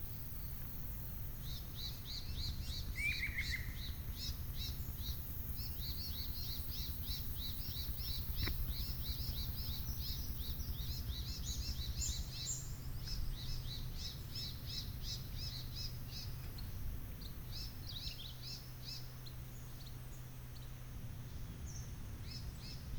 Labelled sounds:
Lesser Greenlet (Pachysylvia decurtata)